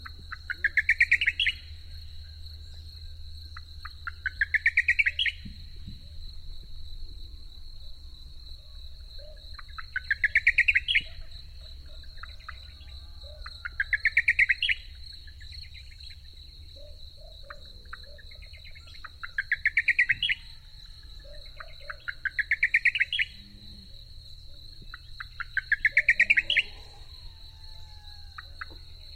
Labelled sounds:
Buff-collared Nightjar (Antrostomus ridgwayi)
- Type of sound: song
- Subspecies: ridgwayi
- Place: Maninalcingo. entre Ahuehuetltlan y Piaxtla, Puebla, Mexico
- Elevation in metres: 1500
- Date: 2016-08-12 07:00